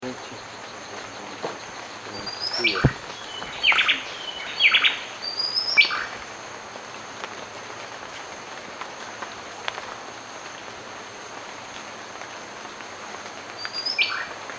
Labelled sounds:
Bay Wren (Cantorchilus nigricapillus)
- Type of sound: call
- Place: La Selva, Sarapiqui, Heredia, Costa Rica
- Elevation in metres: 70
- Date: 2019-07-19 07:30